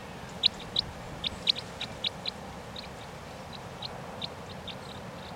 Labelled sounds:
Red Crossbill (Loxia curvirostra)
- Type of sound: flight call
- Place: Carolles, Manche, Normandie, France
- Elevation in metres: 40
- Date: 2021-09-28 09:30
- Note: Sonothèque des oiseaux de Carolles et de la baie du Mont-Saint-Michel. Association de Défense de la Vallée du Lude et des sites environnants. Enregistrement Sébastien Provost